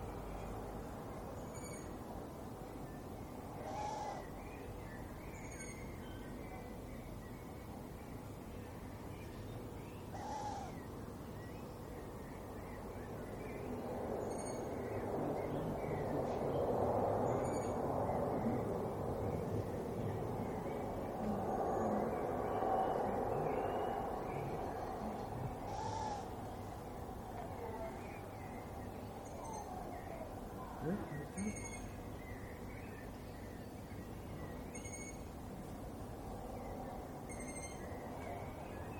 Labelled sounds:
Long-eared Owl (Asio otus)